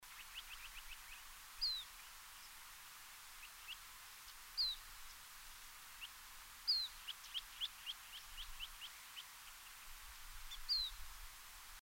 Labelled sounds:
Black Phoebe (Sayornis nigricans)
- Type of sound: call
- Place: Devereaux Slough, Santa Barbara County, California, United States
- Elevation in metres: 0
- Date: 2016-08-23 10:30